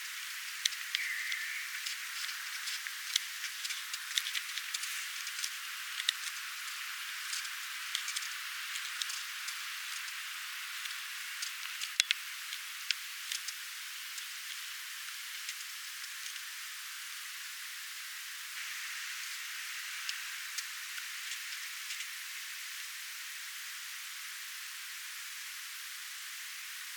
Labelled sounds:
American Barn Owl (Tyto furcata)
- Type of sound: flight call
- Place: Fort Collins, Larimer County, Colorado, United States
- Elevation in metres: 1600
- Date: 2017-05-28 23:15
- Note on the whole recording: Recording edited. Odd flight call heard 3 times in the clip